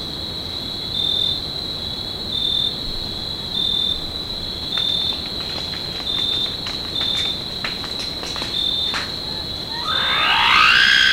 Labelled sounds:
Wattled Guan (Aburria aburri)
- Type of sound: song